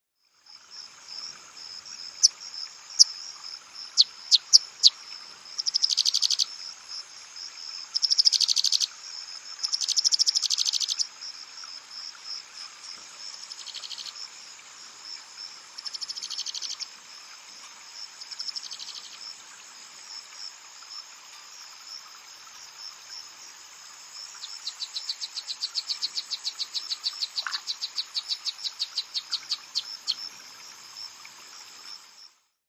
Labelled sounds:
Long-tailed Widowbird (Euplectes progne)
- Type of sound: call
- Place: Dullstroom area, Mpumalanga, South Africa
- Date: 2013-02-14 16:00